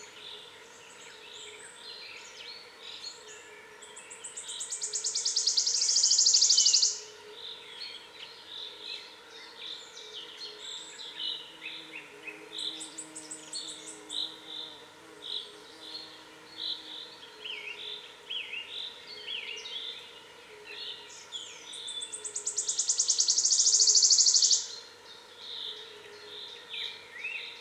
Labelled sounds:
Wood Warbler (Phylloscopus sibilatrix)
- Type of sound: song